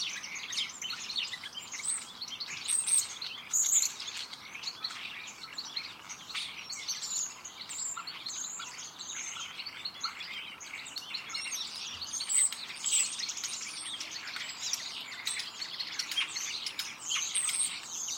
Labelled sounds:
Common Starling (Sturnus vulgaris)